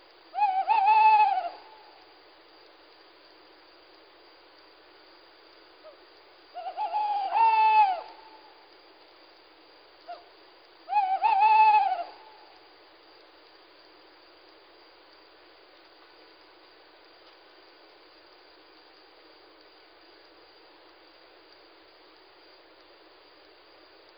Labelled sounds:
Tawny Owl (Strix aluco)